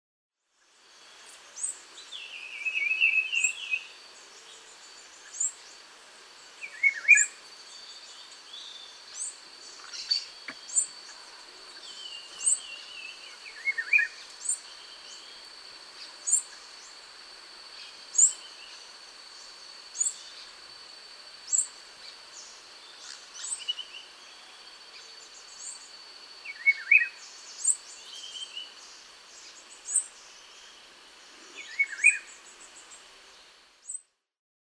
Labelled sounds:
Rufous-browed Peppershrike (Cyclarhis gujanensis)
- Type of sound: call, song
- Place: Reserva Natural Gaia, Ibagué, Tolima, Colombia
- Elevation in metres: 1400
- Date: 2017-08-26 15:30